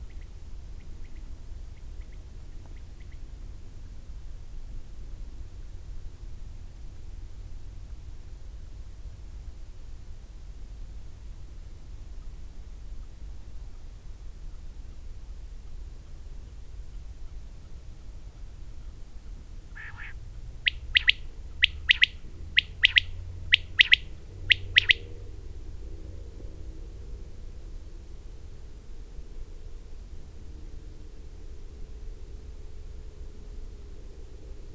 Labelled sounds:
Common Quail (Coturnix coturnix)
- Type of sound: song